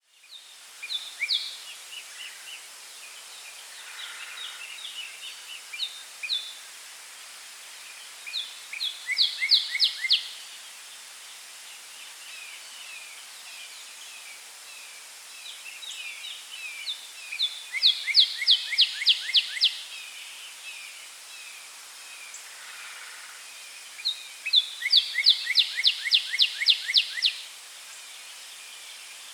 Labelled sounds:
Northern Cardinal (Cardinalis cardinalis)
- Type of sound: song
- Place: Saint Augustine Beach, St. Johns County, Florida, United States
- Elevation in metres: 2
- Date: 2016-04-25 06:49
- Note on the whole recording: Natural song from the canopy of the trees